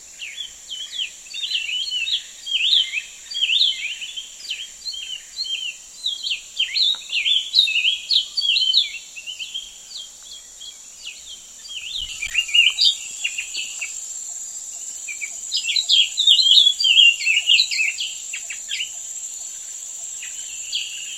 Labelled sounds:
Puff-backed Bulbul (Euptilotus eutilotus)
- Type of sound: song